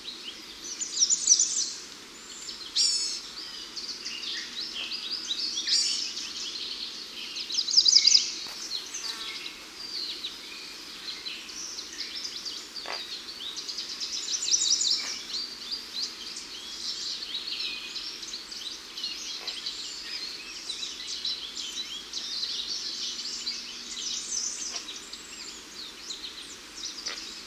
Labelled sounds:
American Goldfinch (Spinus tristis)